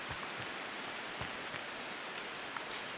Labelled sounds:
Rufous Casiornis (Casiornis rufus)
- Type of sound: call
- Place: Taquaral de Goiás, Taquaral de Goiás, Goiás, Brazil
- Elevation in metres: 750
- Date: 2021-12-17 12:24